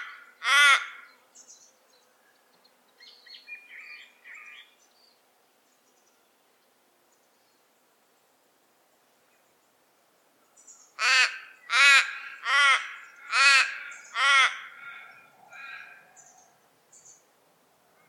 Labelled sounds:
Little Raven (Corvus mellori)
- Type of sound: song